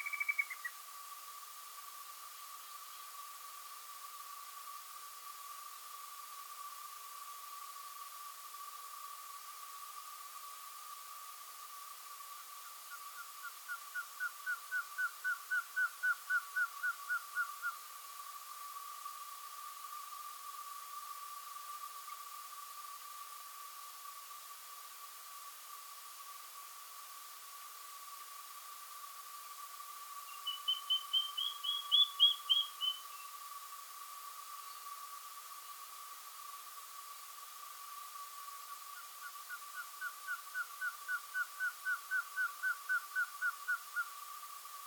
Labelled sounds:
Blue-crowned Trogon (Trogon curucui)
- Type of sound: song